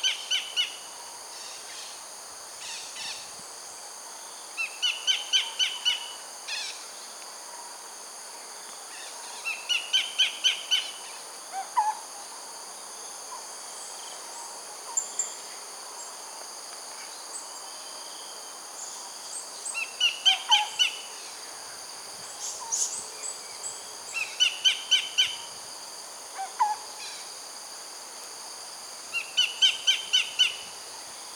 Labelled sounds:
Collared Kingfisher (Todiramphus chloris)